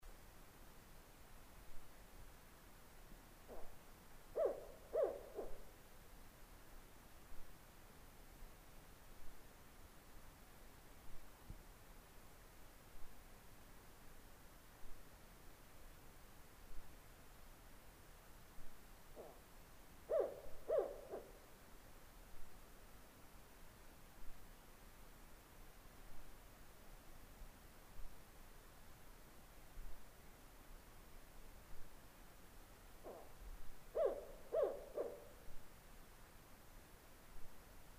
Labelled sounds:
Rufous-legged Owl (Strix rufipes)
- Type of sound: call
- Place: Refugio Neumeyer, Valle Challhuaco, Bariloche, Rio Negro, Argentina
- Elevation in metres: 1300
- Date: 2012-03-24
- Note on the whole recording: Response to play back